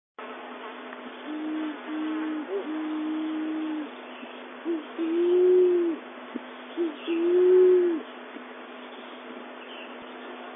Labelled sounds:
Pink Pigeon (Nesoenas mayeri)
- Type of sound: song
- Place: Maccabe Ridge, Brise Fer Rd, Mauritius
- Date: 1995-09-27
- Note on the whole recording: Opening notes of song are somewhat atypical